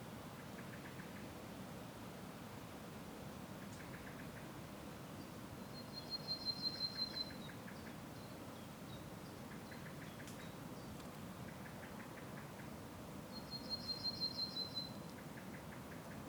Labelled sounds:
Yellowhammer (Emberiza citrinella)